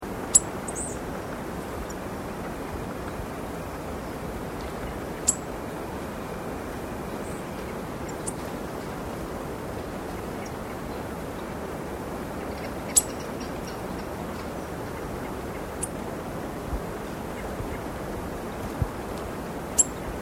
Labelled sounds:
Rusty-browed Warbling Finch (Microspingus erythrophrys)
- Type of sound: call
- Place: Río Escalera upper camp, Tariquia, Tarija, Bolivia
- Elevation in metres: 2150
- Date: 1992-09-27